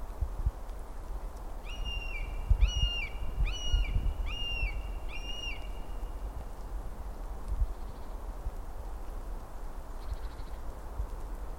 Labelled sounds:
Common Buzzard (Buteo buteo)
- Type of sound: flight call